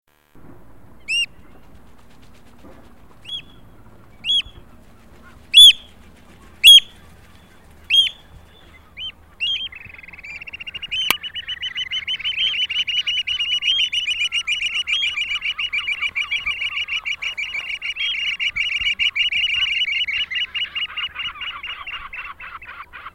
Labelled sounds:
Blackish Oystercatcher (Haematopus ater)
- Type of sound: call, song
- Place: Punta Gusano, Puerto Williams, Chile
- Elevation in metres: 0
- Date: 2010-01-16
- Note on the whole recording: Flight Call, Flight Song, Perched Call, Perched Song